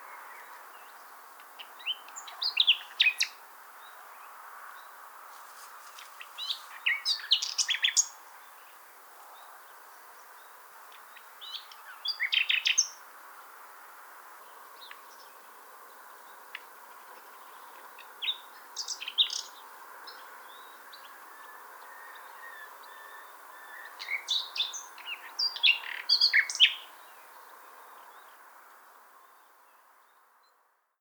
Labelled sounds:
Common Nightingale (Luscinia megarhynchos)
- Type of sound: song